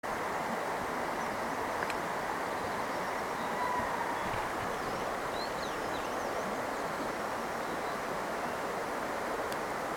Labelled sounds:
Red-throated Loon (Gavia stellata)
- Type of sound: song
- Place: Momskiy Natsional'nyy Ulus, Sakha Republic, Russian Federation
- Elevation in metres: 440
- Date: 2021-03-13 04:00
- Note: 3-4 sec